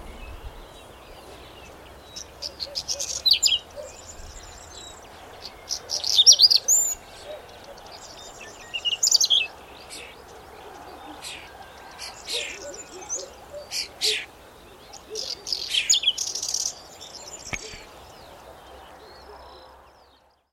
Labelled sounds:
Whinchat (Saxicola rubetra)
- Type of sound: song